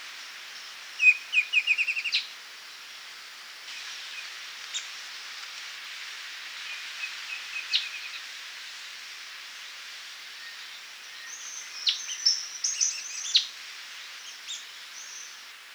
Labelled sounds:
Black-capped Becard (Pachyramphus marginatus)